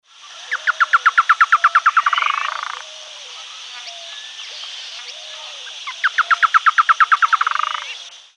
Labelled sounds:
Chotoy Spinetail (Schoeniophylax phryganophilus)
- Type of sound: song
- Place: Isla Vizcaino, Canitas, Rio Negro, Uruguay
- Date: 2004-01-18